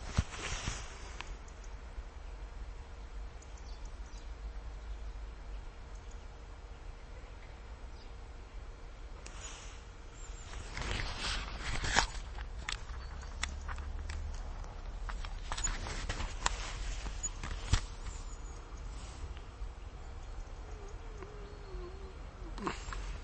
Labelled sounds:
Common Chaffinch (Fringilla coelebs)
- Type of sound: song